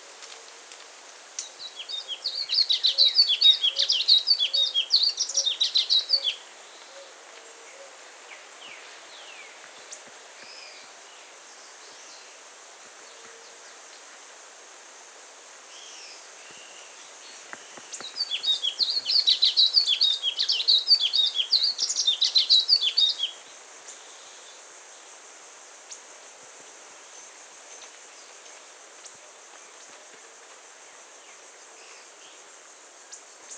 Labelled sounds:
Grey Seedeater (Sporophila intermedia)
- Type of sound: song
- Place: Mana Dulce, Cundinamarca, Colombia
- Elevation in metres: 380
- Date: 2020-04-15 09:30